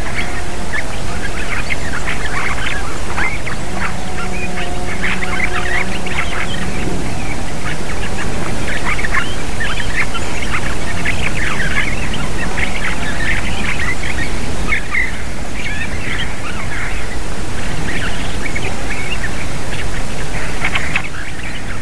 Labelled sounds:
Fieldfare (Turdus pilaris)
- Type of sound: song